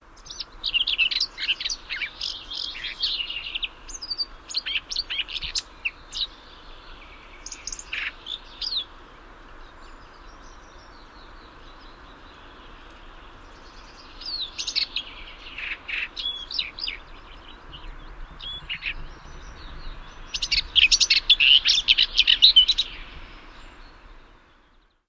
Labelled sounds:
Common Whitethroat (Curruca communis)
- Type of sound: song
- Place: Kassinsaari, Putkilahti, Jyväskylä, Finland
- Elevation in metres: 80
- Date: 2007-05-17 07:00